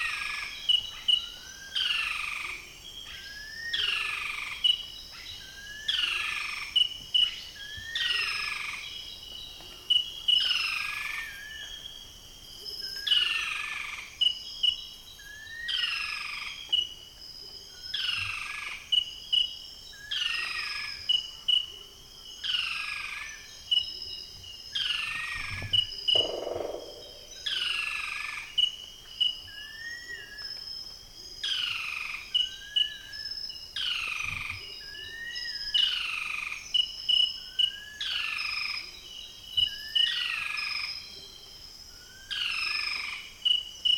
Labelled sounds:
Olive-backed Foliage-gleaner (Automolus infuscatus)